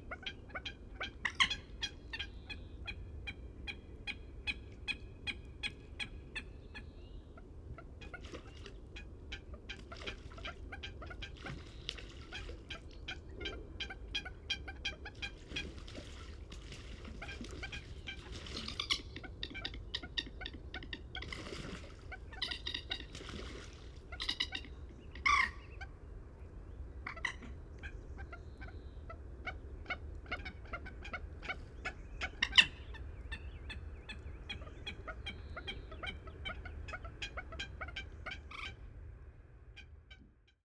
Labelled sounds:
Common Moorhen (Gallinula chloropus)
- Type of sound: call